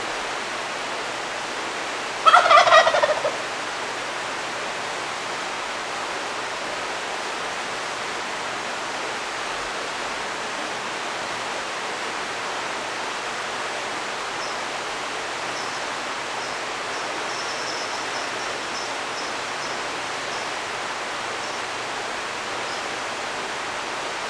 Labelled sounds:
Wild Turkey (Meleagris gallopavo)
- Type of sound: song
- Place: Redwood Road, Napa County, California, United States
- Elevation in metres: 80
- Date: 2017-02-25 06:30